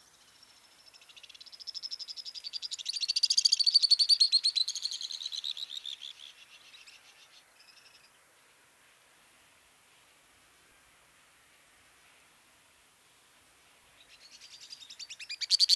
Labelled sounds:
White-throated Swift (Aeronautes saxatalis)
- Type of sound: flight call